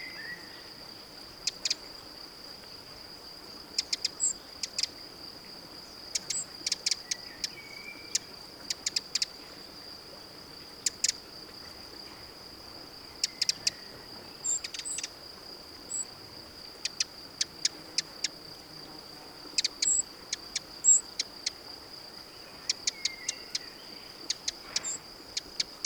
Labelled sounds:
Eurasian Wren (Troglodytes troglodytes)